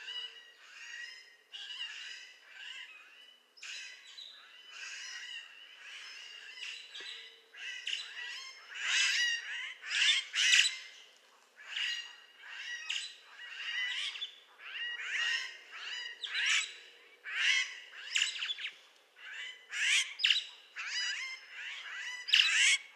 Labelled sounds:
Mexican Cacique (Cassiculus melanicterus)
- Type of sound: call